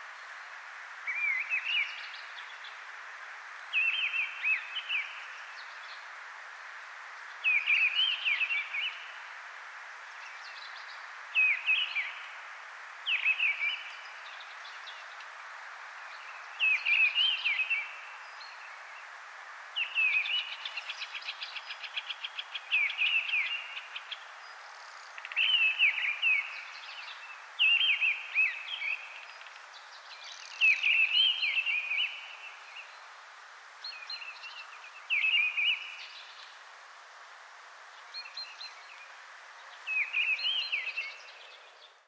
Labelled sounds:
Mistle Thrush (Turdus viscivorus)
- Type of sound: song